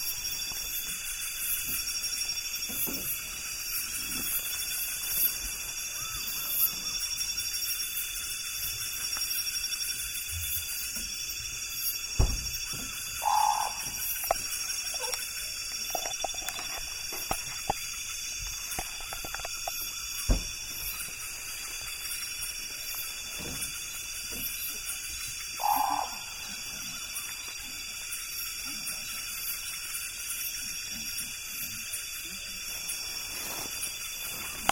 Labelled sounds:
Moluccan Scops Owl (Otus magicus)
- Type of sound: call